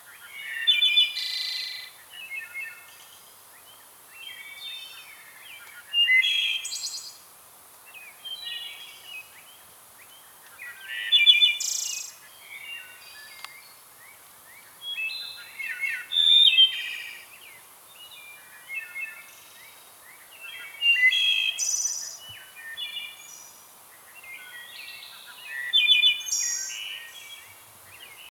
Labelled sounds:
Wood Thrush (Hylocichla mustelina)